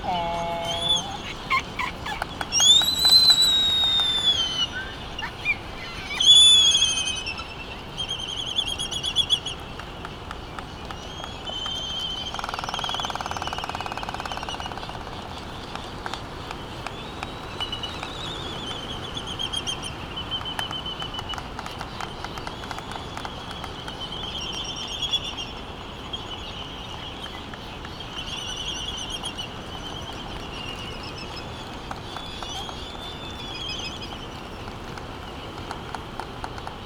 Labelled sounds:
Laysan Albatross (Phoebastria immutabilis)
- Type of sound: display